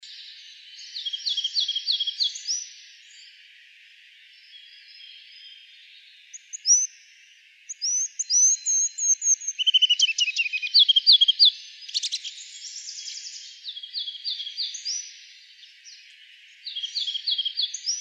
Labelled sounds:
Ruby-crowned Kinglet (Corthylio calendula)
- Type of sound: song
- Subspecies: grinnelli
- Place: Fish Creek, near Hyder, Alaska, United States
- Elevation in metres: 40
- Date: 2014-06-24 08:53
- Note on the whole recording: subspecies as used by Gibson & Kessel 1997, Browning 1979; from canopy of tall conifer forest, and a ventriloquial pain that was hard to pinpoint, sounding like two birds dueting; 3rd recording of this individual (first two not uploaded)